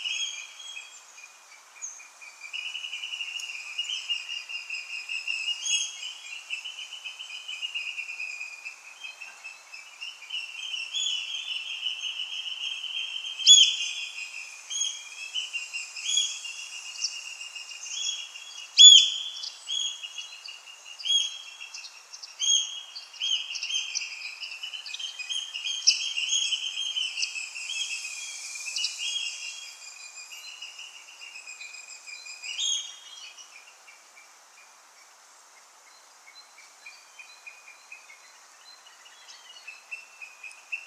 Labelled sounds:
Eurasian Oystercatcher (Haematopus ostralegus)